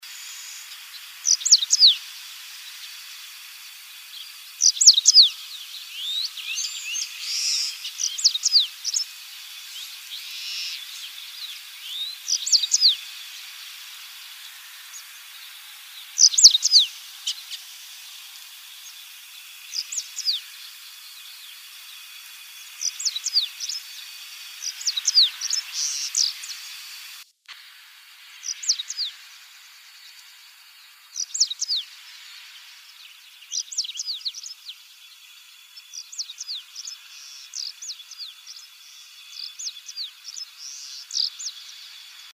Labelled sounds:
Hellmayr's Pipit (Anthus hellmayri)
- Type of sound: song
- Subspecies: dabbenei
- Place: Victoria, IX Region, Chile
- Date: 2005-11-18 11:16
- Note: First known recording from Chile, flight song at end of second cut